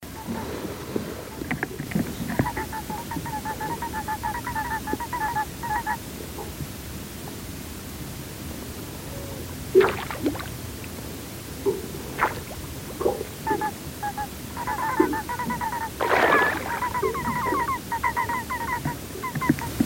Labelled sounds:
Junin Grebe (Podiceps taczanowskii)
- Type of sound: call
- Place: Lake Junin (Junin), Peru
- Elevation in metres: 4100
- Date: 2015-06-03 08:30
- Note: calls given during courtship display